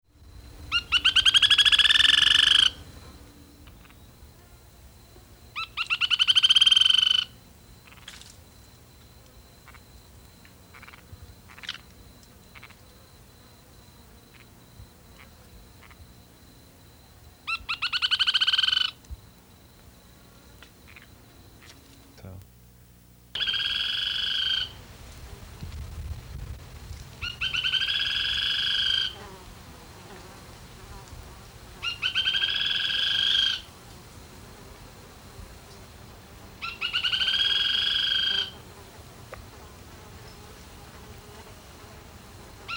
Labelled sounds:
Cinereous-breasted Spinetail (Synallaxis hypospodia)
- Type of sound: song
- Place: Morro de Calzada, San Martin, Peru
- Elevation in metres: 1450
- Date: 2006-02-17 11:00